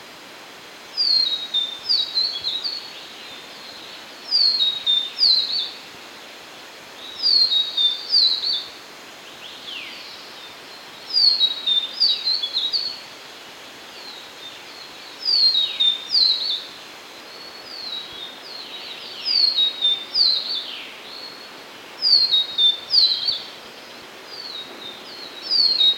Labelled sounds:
Taiwan Vivid Niltava (Niltava vivida)
- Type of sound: song
- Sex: male
- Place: Xitou, Taiwan
- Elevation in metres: 1200
- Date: 1984-07-12 10:15
- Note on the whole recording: One male 10m up in canopy of broadleaf evergreen forest on slope. A second male in distance